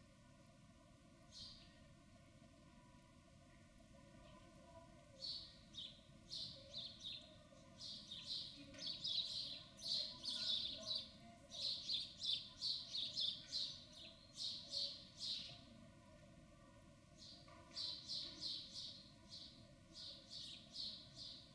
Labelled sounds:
House Sparrow (Passer domesticus)